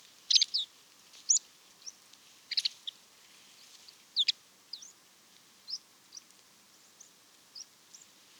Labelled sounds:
Lapland Longspur (Calcarius lapponicus)
- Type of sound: flight call
- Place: Arrondissement d'Abbeville (near Fort-Mahon-Plage), Somme, Hauts-de-France, France
- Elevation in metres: 10
- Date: 2023-02-04 14:00